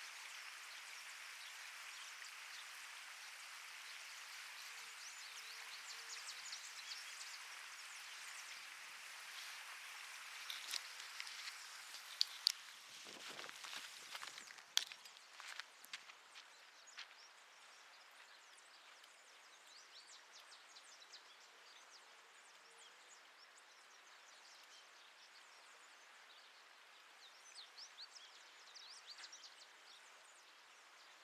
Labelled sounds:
Chestnut-throated Seedeater (Sporophila telasco)
- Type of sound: song